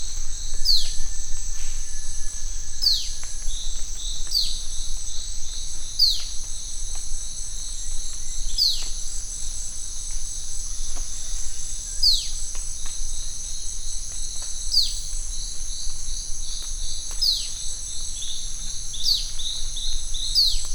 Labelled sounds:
Dot-winged Antwren (Microrhopias quixensis)
- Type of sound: call
- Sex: male
- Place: Pipeline Road, Soberania National Park, Panama
- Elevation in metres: 70
- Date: 2018-07-03 08:00